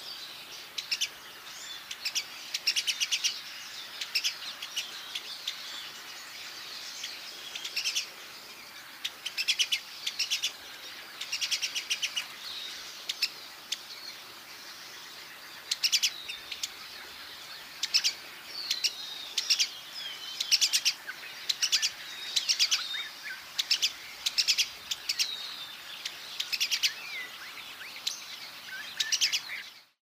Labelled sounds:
Pine Siskin (Spinus pinus)
- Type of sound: call